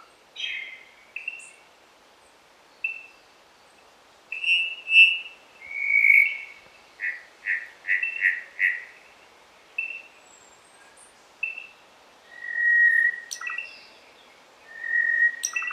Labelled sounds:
Cuban Solitaire (Myadestes elisabeth)
- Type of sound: song